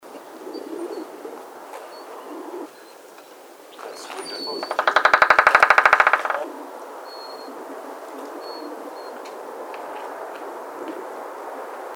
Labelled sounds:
American Three-toed Woodpecker (Picoides dorsalis)
- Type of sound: drumming
- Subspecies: dorsalis
- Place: Rabbit Ears Pass, Grand Co., Colorado, United States
- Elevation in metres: 2875
- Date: 2012-04-22 12:45
- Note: Drumming in response to playback (of Stokes' CD) from male perched about 3-5m up in dead conifers